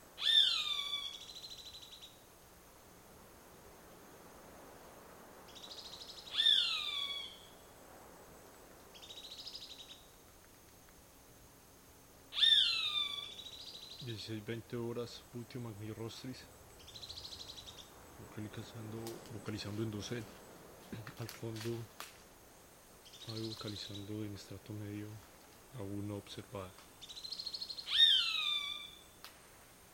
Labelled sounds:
Roadside Hawk (Rupornis magnirostris)
- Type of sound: song